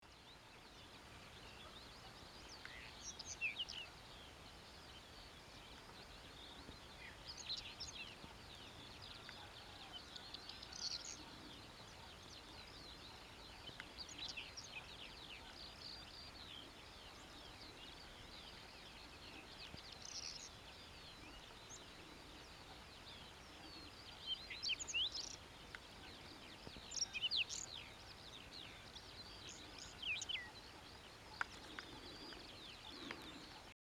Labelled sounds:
Northern Wheatear (Oenanthe oenanthe)
- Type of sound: call
- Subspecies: oenanthe
- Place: Toky, Pidvolochys'kyi district, Ternopil's'ka oblast, Ukraine
- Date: 2016-04-07 12:18